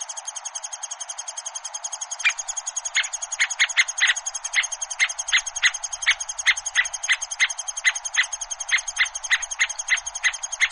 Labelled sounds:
Eurasian Three-toed Woodpecker (Picoides tridactylus)
- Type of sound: begging call
- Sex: female, male
- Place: Øvre Dividalen NP, Målselv, Troms, Norway
- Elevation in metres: 360
- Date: 2009-06-20 07:30
- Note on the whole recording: Chicks in nest in Pinetree begging for food